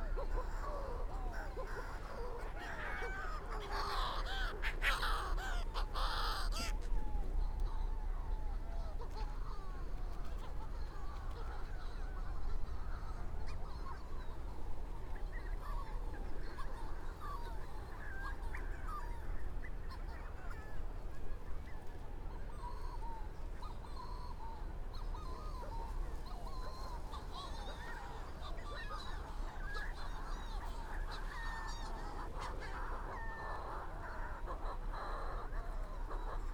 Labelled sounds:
Manx Shearwater (Puffinus puffinus)
- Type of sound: call